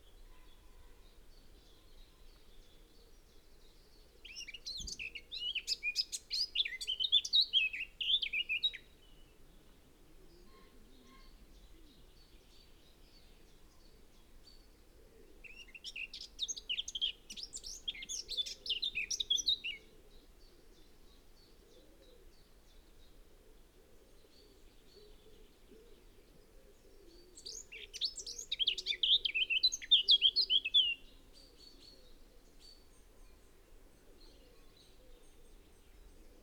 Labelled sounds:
Eurasian Blackcap (Sylvia atricapilla)
- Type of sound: song